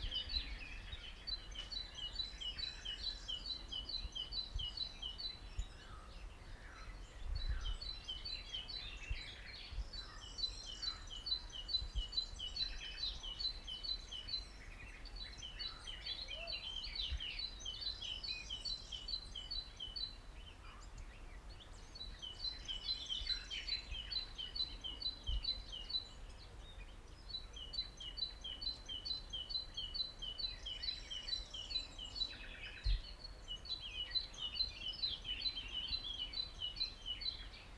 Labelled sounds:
Great Tit (Parus major)
- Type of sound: call